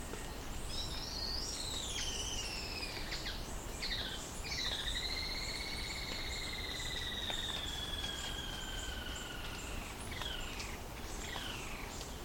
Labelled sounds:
Ash-colored Tapaculo (Myornis senilis)
- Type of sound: song
- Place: Guayabetal, Cundinamarca, Colombia
- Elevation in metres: 3000
- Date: 2019-01-18 08:05
- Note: Retrospectively, I've realised the first section of this is in fact Mecocerculus stictopterus, that has by chance coincided with the song of Myornis senilis (the second lower section of song)